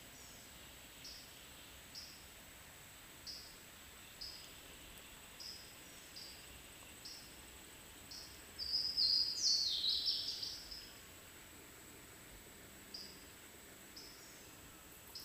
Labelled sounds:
Louisiana Waterthrush (Parkesia motacilla)